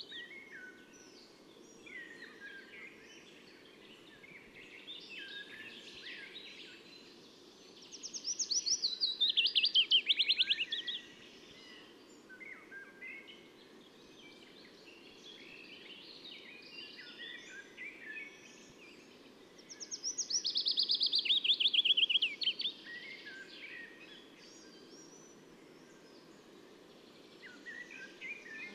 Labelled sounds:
Willow Warbler (Phylloscopus trochilus)
- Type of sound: song